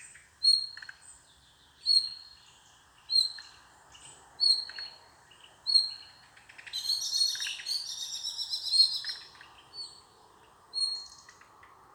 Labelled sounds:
Thrush Nightingale (Luscinia luscinia)
- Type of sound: alarm call